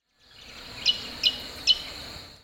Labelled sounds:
Brown Honeyeater (Lichmera indistincta)
- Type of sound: call
- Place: Kakadu National Park (near Kakadu), Northern Territory, Australia
- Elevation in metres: 10
- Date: 2012-11-14 09:00